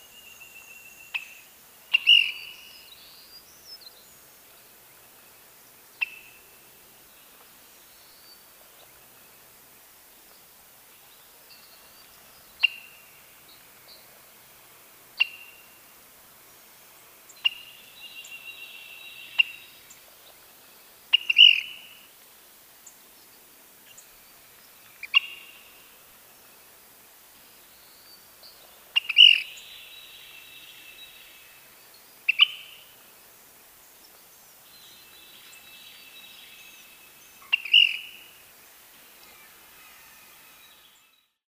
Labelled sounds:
Ash-throated Flycatcher (Myiarchus cinerascens)
- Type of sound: call